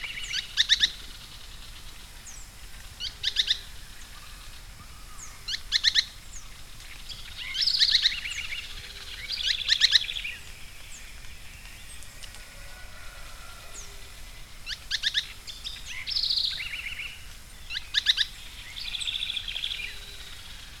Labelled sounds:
Spix's Spinetail (Synallaxis spixi)
- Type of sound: song
- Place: Intervales National Park, Sao Paulo, Brazil
- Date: 2004-08-07 06:00
- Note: ID certainty 100%. (Archiv. tape 332 side A track 49 seq. A)